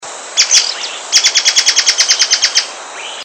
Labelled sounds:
Buff-browed Foliage-gleaner (Syndactyla rufosuperciliata)
- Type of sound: call
- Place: Tariquia, Los Pinos, Tarija, Bolivia
- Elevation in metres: 1700
- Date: 2005-01-19 6:30